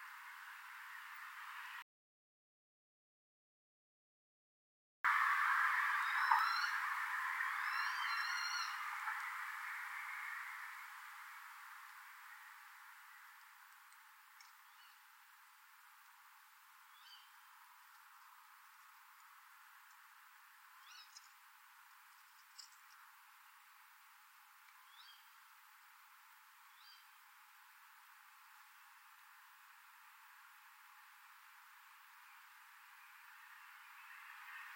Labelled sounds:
Tawny Owl (Strix aluco)
- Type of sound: call